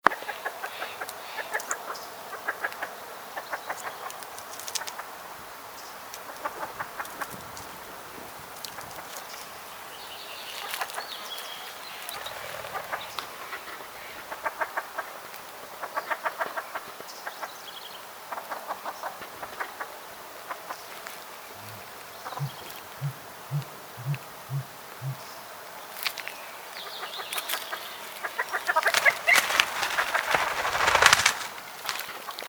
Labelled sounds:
Sooty Grouse (Dendragapus fuliginosus)
- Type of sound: call
- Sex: female, male
- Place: Mount Tallac Trail, El Dorado County, California, United States
- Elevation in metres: 2100
- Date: 2017-06-30 17:30
- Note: Most calls are female clucking from low branches of a tree after I accidentally flushed her and her 4 chicks. At about 0:22 the male booms in the background. Both birds about 20ft away. Amplified and high pass and low pass filter with Audacity